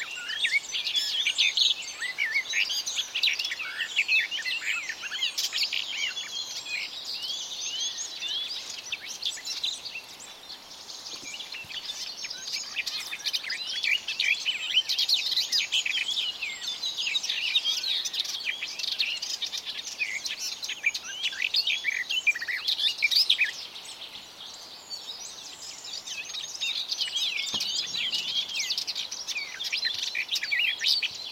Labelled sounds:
Garden Warbler (Sylvia borin)
- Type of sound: song